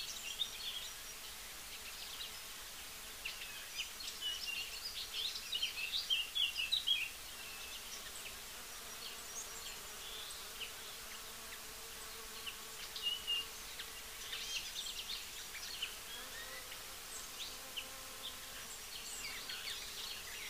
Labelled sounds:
Common Linnet (Linaria cannabina)